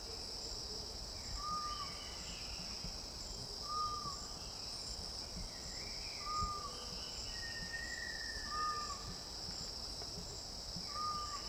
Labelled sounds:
Tawny-faced Quail (Rhynchortyx cinctus)
- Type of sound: song